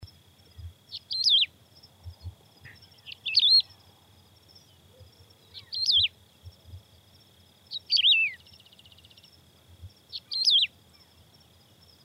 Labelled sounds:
Wedge-tailed Grass Finch (Emberizoides herbicola)
- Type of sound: song
- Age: adult
- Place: Patrocínio, Minas Gerais State, Brazil
- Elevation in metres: 950
- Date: 2022-09-03 18:00